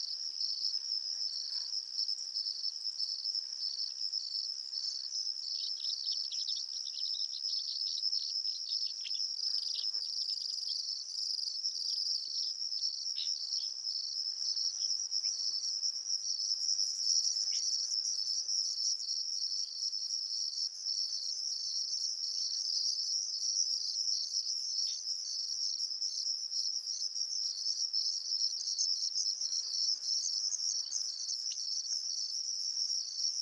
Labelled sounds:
Dickcissel (Spiza americana)
- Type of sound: call